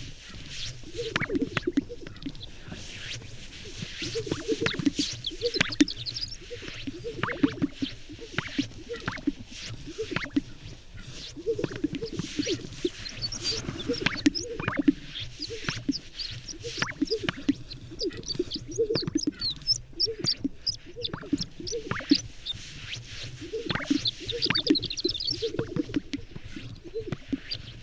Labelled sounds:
Sage Grouse (Centrocercus urophasianus)
- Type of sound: lekking